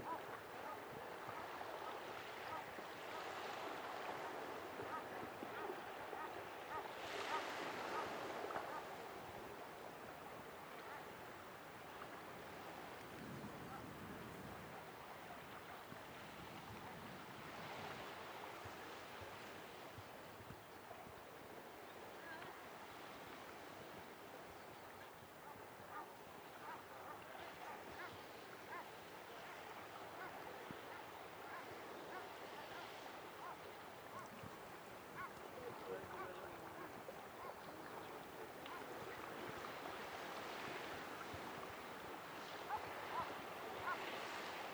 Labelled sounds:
Yellow-footed Gull (Larus livens)
- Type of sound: call